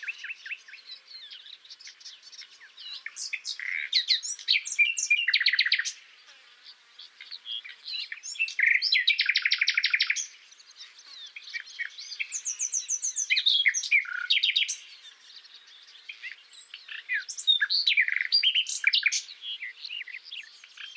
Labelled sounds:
Common Nightingale (Luscinia megarhynchos)
- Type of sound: song